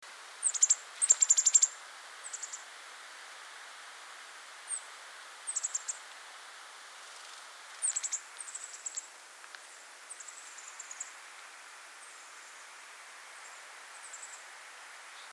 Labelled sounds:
Rock Bunting (Emberiza cia)
- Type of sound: call
- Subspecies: cia
- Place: El Pallars Sobirà (near Auzat), Ariege, Midi-Pyrénées, France
- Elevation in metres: 1800
- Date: 2013-07-26 07:00
- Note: 2 interacting birds in flight